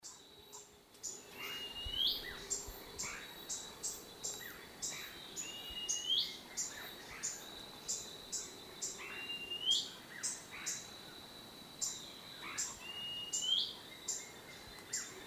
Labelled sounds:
Loja Tyrannulet (Zimmerius flavidifrons)
- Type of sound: call
- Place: Campo Verde, Tumbes, Peru
- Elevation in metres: 750
- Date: 2009-06-18 06:30
- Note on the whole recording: Natural vocalizations at dawn from unseen bird (different individual than XC399588) in semi-humid tropical forest